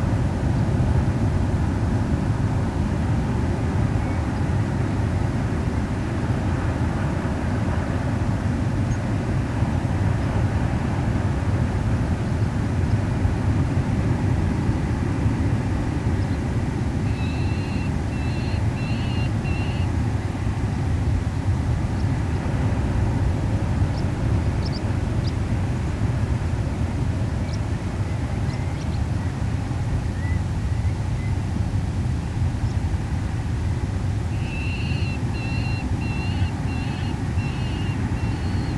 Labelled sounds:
Peregrine Falcon (Falco peregrinus)
- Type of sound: flight call